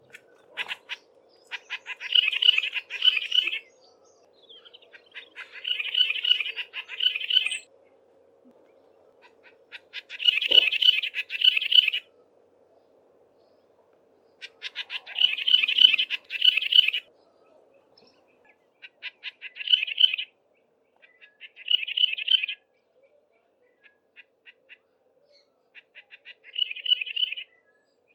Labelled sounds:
Cape Batis (Batis capensis)
- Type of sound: song
- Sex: male
- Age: adult
- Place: 12 Willeton Road (near Makhanda), Western District, Eastern Cape, South Africa
- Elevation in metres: 600
- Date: 2022-05-19 16:00
- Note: Male bird seen singing in thick trees while it was foraging for insects in a suburban garden in winter